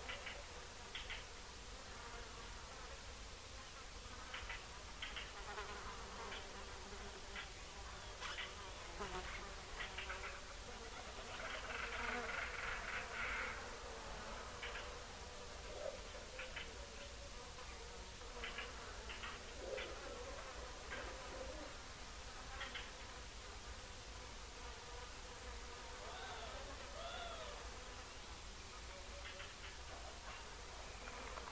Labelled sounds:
European Roller (Coracias garrulus)
- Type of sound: call